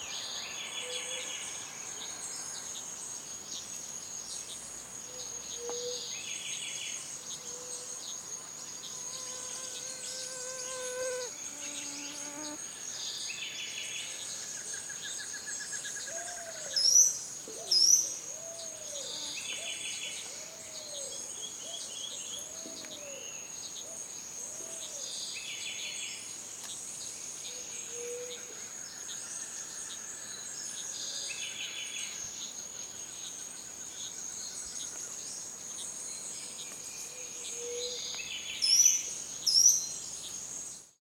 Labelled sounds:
Ochre-lored Flatbill (Tolmomyias flaviventris)
- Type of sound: call